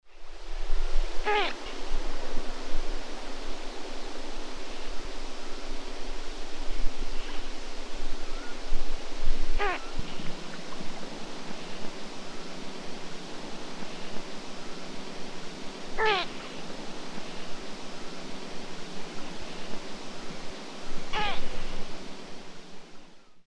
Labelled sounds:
White-tufted Grebe (Rollandia rolland)
- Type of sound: song
- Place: Villa Pehuenia, Alumine, NeuquenArgentina, Argentina
- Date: 2005-01-23